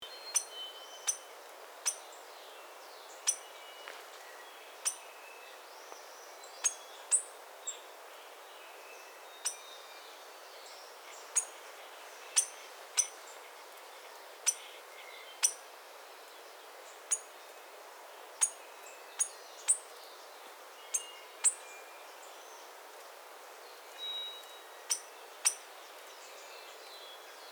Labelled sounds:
Yellow-thighed Finch (Pselliophorus tibialis)
- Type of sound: call
- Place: Sendero Los Quetzales, Chiriqui Province, Panama
- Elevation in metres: 2200
- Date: 2009-03-23 10:30